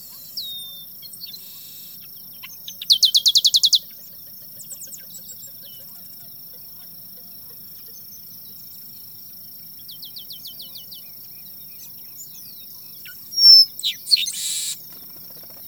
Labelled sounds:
Chestnut-capped Blackbird (Chrysomus ruficapillus)
- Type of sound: call, song
- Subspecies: frontalis
- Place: Tremembé, São Paulo, Brazil
- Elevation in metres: 550
- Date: 2019-01-16 07:30